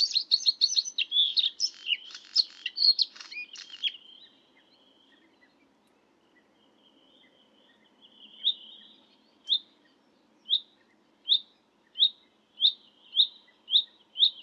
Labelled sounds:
Bluethroat (Luscinia svecica)
- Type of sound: song